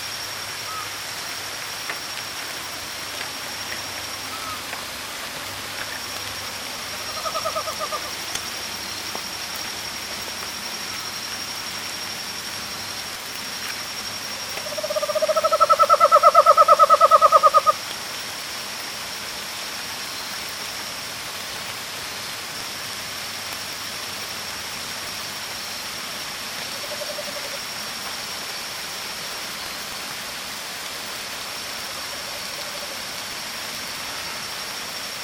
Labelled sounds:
Tropical Screech Owl (Megascops choliba)
- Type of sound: song